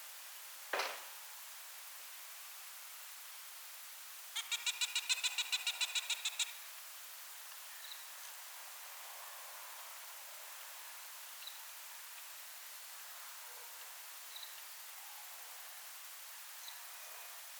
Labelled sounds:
Cooper's Hawk (Accipiter cooperii)